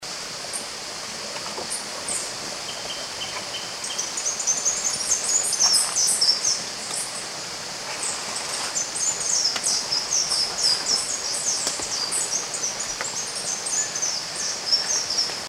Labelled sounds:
Yellow-throated Bush Tanager (Chlorospingus flavigularis)
- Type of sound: call
- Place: Reserva La Forzosa (Vereda Roble arriba), Anori, Antioquia, Colombia
- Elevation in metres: 1800
- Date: 2000-06-04 19:00